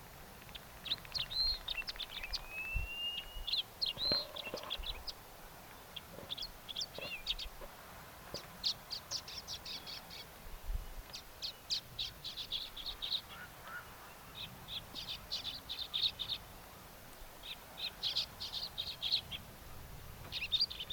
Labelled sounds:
Melodious Lark (Mirafra cheniana)
- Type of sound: call